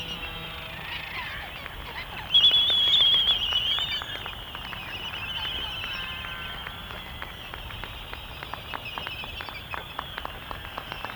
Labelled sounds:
Laysan Albatross (Phoebastria immutabilis)
- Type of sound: call
- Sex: female, male
- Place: Sand Island, Midway Atoll, United States
- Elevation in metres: 10
- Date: 1997-12-23 17:50
- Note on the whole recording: Laysan colony soundscape ... unfiltered ... open mic ... one point stereo ... the volume just went up ... various opinions why the birds all started performing so loudly ... they weren't saying